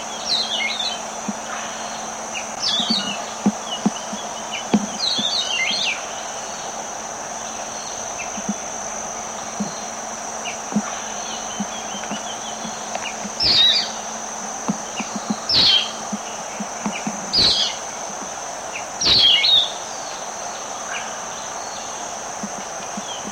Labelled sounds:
Puff-backed Bulbul (Euptilotus eutilotus)
- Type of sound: song